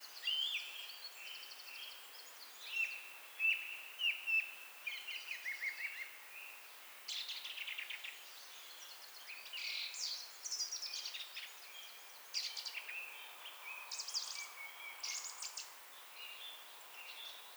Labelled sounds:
Song Thrush (Turdus philomelos)
- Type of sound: song
- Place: Arrondissement de Dijon (near Crécey-sur-Tille), Côte-d'Or, Bourgogne-Franche-Comté, France
- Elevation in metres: 300
- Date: 2024-02-25 08:30